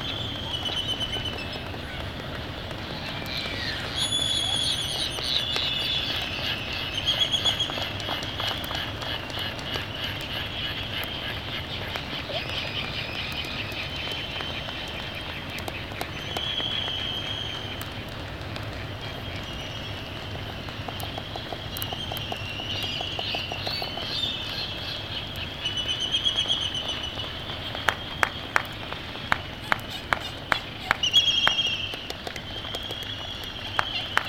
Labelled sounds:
Laysan Albatross (Phoebastria immutabilis)